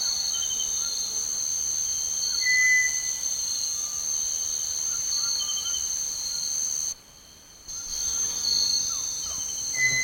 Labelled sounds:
Cinereous Tinamou (Crypturellus cinereus)
- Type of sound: song